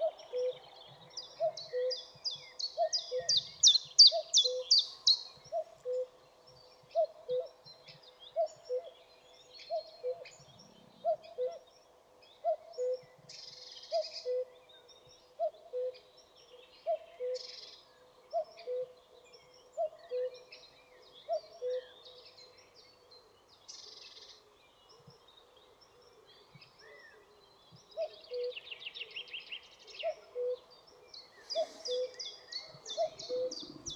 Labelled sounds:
Common Cuckoo (Cuculus canorus)
- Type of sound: song